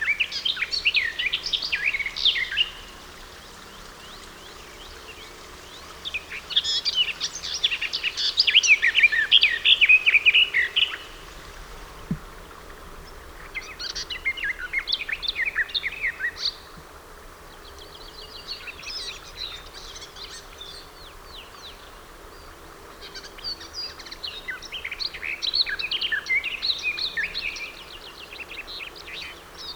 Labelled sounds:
Garden Warbler (Sylvia borin)
- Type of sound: song
- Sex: male
- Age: adult
- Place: Sundsvall, Västernorrlands län, Sweden
- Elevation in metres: 300
- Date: 2020-05-31 10:30